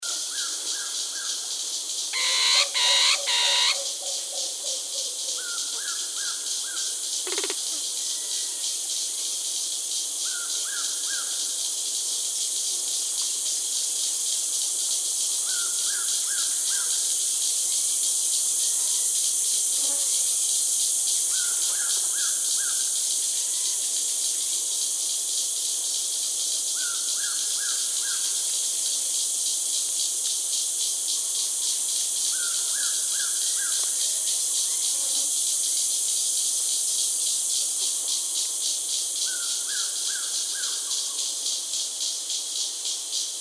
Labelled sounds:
Red-capped Coua (Coua ruficeps)
- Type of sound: call
- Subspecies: ruficeps
- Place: Ampijoroa Station, Ankarafonsika NP, Mahajanga Prov., Madagascar
- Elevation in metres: 100
- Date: 2008-11-13 12:30
- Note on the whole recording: Aggrevated response to playback (with mate singing in background at start)